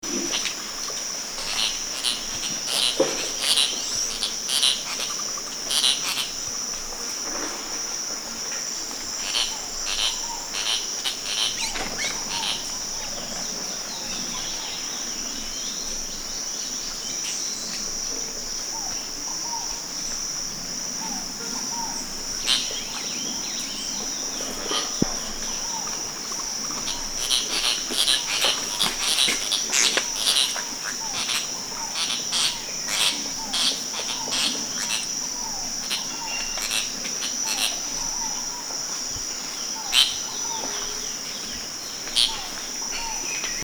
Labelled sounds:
Masked Tityra (Tityra semifasciata)
- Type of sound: canto
- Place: Fazenda Ecológica, Taquarucu-TO, Tocantins, Brazil
- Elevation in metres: 570
- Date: 2016-03-13 07:50
- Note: remarks:4 Indivíduos; habitat:Cerrado; recorder:Sony PCM-M10; microphone:Sennheiser ME-066; volume setting:6.; weather:Nublado